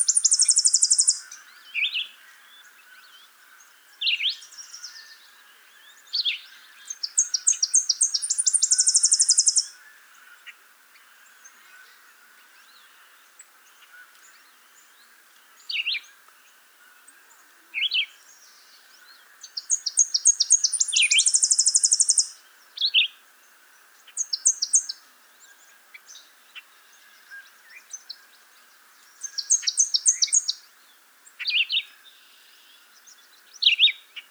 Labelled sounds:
Philadelphia Vireo (Vireo philadelphicus)